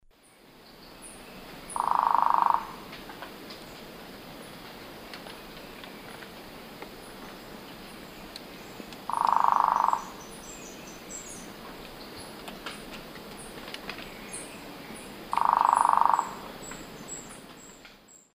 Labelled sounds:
Smoky-brown Woodpecker (Leuconotopicus fumigatus)
- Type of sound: drum
- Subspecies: fumigatus
- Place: Esmeraldas: San Vicente Alto, Cordillera de Lachas, Cotacachi-Cayapas Ecological Reserve, Ecuador
- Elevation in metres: 1700